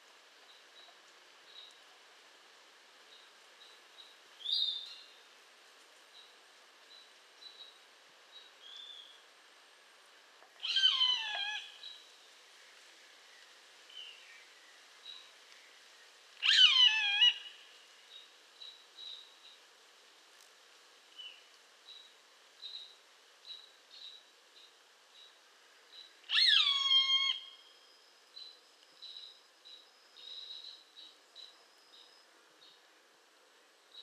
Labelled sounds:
Roadside Hawk (Rupornis magnirostris)
- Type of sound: call